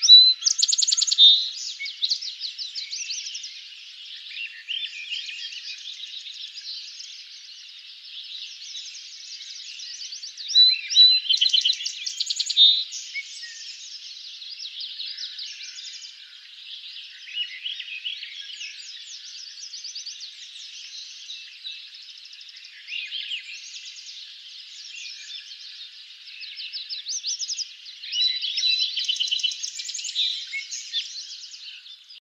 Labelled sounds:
Song Sparrow (Melospiza melodia)
- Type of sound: song